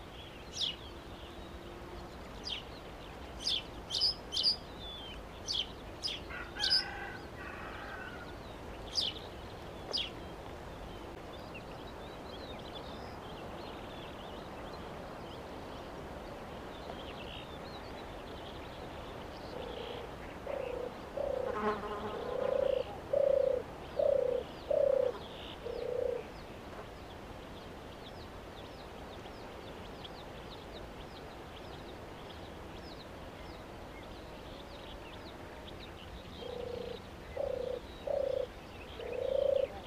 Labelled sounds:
European Turtle Dove (Streptopelia turtur)
- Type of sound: song